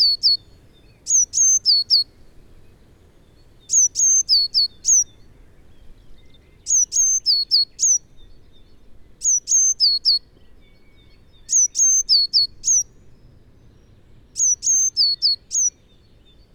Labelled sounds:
Eurasian Blue Tit (Cyanistes caeruleus)
- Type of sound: song